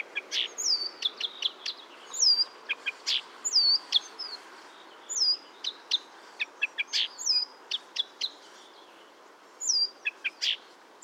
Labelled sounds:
Blyth's Reed Warbler (Acrocephalus dumetorum)